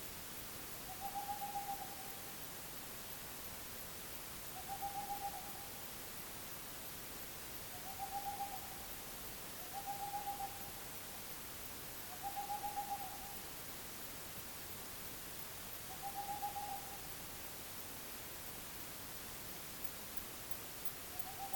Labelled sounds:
Boreal Owl (Aegolius funereus)